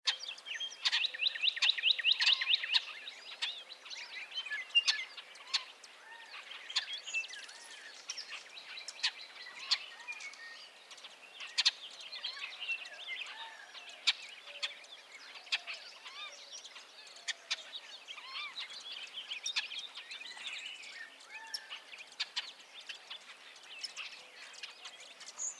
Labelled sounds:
Scott's Oriole (Icterus parisorum)
- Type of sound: call, interaction calls
- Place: Portal, Arizona, United States
- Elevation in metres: 1400
- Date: 2011-05-10 09:00